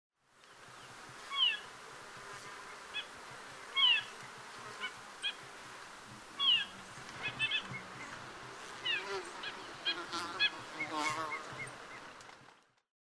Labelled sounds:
Chestnut-breasted Chlorophonia (Chlorophonia pyrrhophrys)
- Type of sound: call
- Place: Páramo de Sabana Rubia, Perija, Cesar, Colombia
- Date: 2021-11-10 06:30